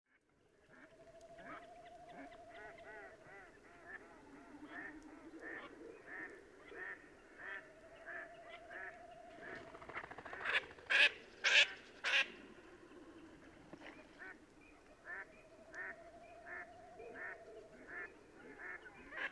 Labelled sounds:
Tawny Owl (Strix aluco)
- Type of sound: call, song
- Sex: male
- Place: Ryholm, Västergötland, Sweden
- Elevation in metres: 90
- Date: 2016-04-01 20:37